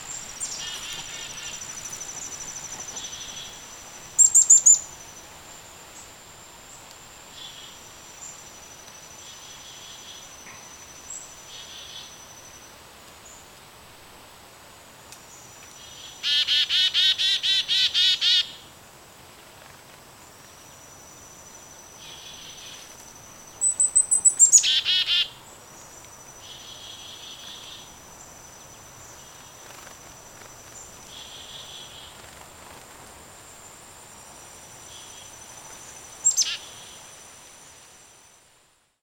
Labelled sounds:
Black-capped Chickadee (Poecile atricapillus)